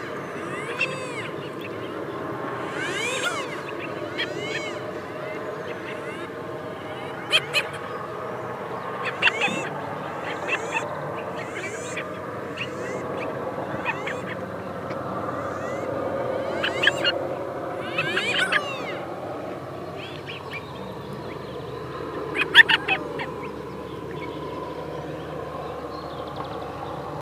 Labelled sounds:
Common Pochard (Aythya ferina)
- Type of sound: song and calls of males and females